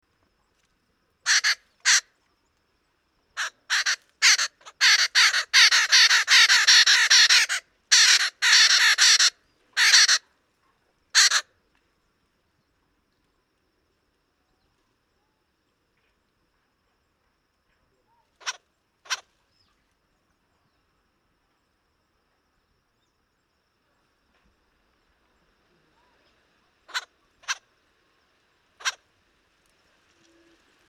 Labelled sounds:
White-rumped Babbler (Turdoides leucopygia)
- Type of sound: call
- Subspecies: lacuum
- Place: Portuguese Bridge, Debre Libanos, Ethiopia
- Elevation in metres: 3100
- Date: 2014-12-19 17:45
- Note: calls from at least three of a small flock moving through low but dense scrub